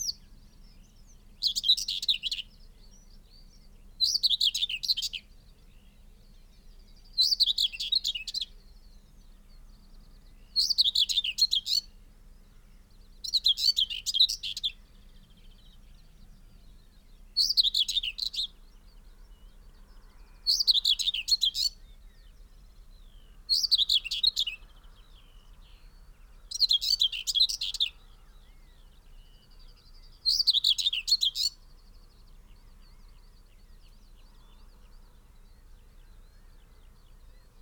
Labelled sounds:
Common Whitethroat (Curruca communis)
- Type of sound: song